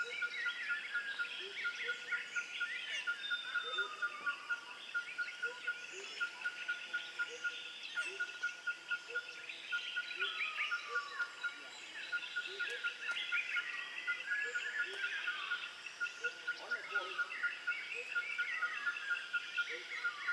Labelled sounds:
Yellow-throated Tinkerbird (Pogoniulus subsulphureus)
- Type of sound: song
- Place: Kakum National Park, Ghana
- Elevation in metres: 200
- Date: 2022-12-30 07:00